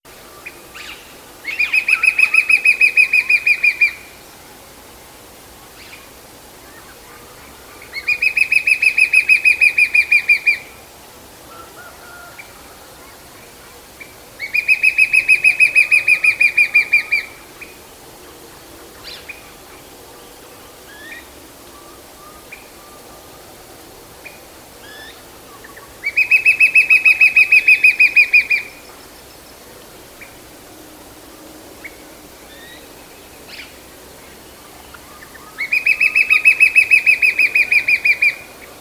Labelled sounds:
Western Fire-eye (Pyriglena maura)
- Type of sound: song
- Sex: male
- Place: Rosário Oeste, Mato Grosso, Brazil
- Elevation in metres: 200
- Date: 2013-08-05 09:00